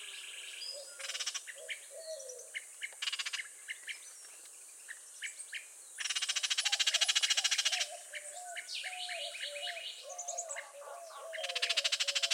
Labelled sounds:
Streak-backed Oriole (Icterus pustulatus)